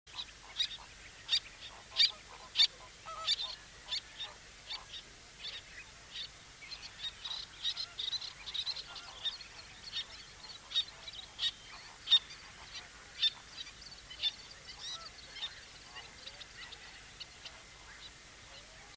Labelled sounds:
Little Tern (Sternula albifrons)
- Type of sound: flight call
- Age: juvenile
- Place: salinas de bonanza, sanlúcar de barrameda, cádiz, andalucía, Spain
- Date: 2016-08-07